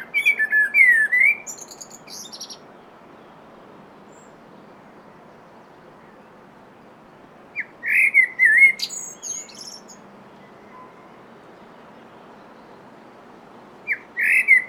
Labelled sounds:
Common Blackbird (Turdus merula)
- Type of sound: song